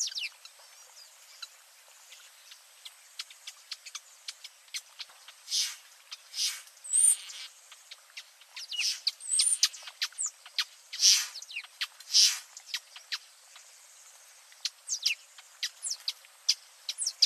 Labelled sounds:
Black-headed Weaver (Ploceus melanocephalus)